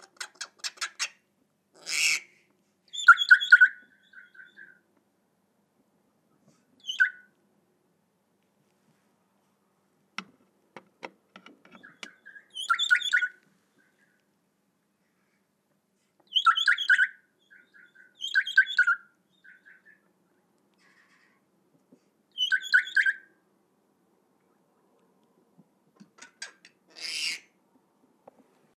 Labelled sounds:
New Zealand Kaka (Nestor meridionalis)
- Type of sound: call